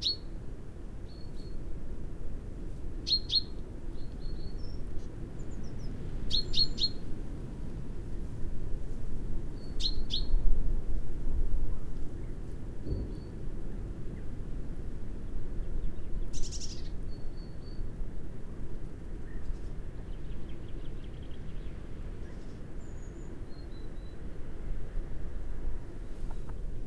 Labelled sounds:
Common Chaffinch (Fringilla coelebs)